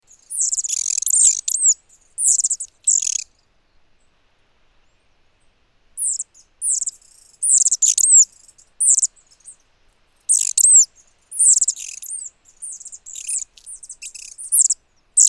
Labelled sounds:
Unstreaked Tit-Tyrant (Uromyias agraphia)
- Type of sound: call
- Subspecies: agraphia
- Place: Carrizales, Abra Malaga Area, Cusco, Peru
- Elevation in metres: 3500
- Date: 2011-03-24 08:30
- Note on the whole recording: vocalizations from three birds in response to playback